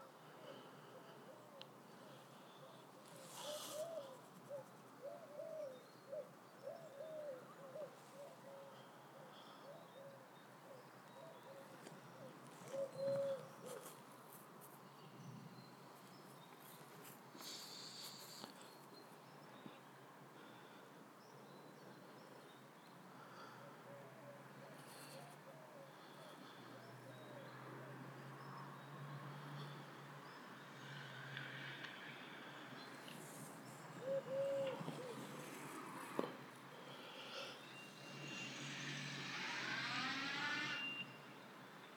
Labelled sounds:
Eurasian Collared Dove (Streptopelia decaocto)